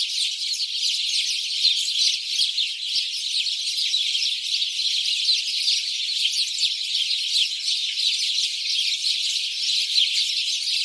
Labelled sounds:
House Sparrow (Passer domesticus)
- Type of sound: song